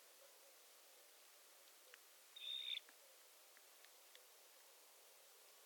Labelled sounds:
Dunlin (Calidris alpina)
- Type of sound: nocturnal flight call
- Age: adult
- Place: Ireland, Cork, County Cork
- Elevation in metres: 160
- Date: 2020-05-02 11:00